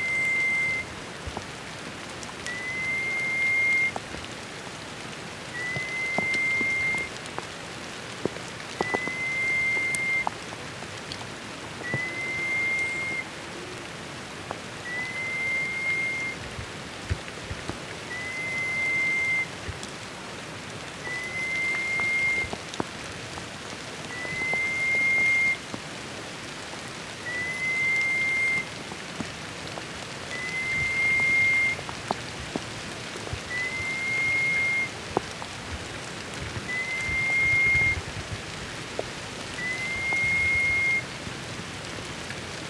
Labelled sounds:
Bicolored Antpitta (Grallaria rufocinerea)
- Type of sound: song